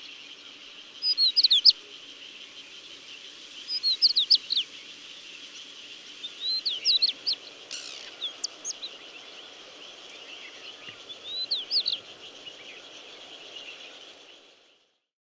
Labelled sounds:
Grey Bush Chat (Saxicola ferreus)
- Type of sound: song